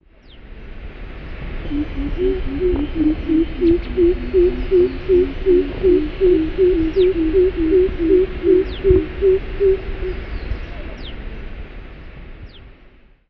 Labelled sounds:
Greater Coucal (Centropus sinensis)
- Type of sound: duet, song
- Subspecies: intermedius
- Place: Nalae, Luang Namtha Province, Laos
- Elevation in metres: 650
- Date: 2022-05-11 18:19